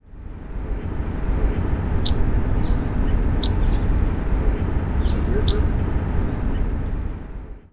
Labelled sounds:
Audubon's Warbler (Setophaga auduboni)
- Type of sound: call, chwit
- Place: Morro Bay, San Luis Obispo County, California, United States
- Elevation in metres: 0
- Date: 2021-12-26 9:55